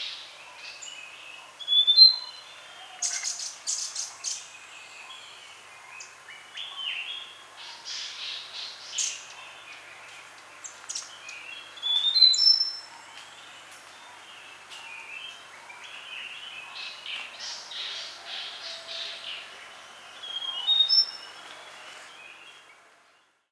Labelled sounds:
Yellow-bellied Warbler (Abroscopus superciliaris)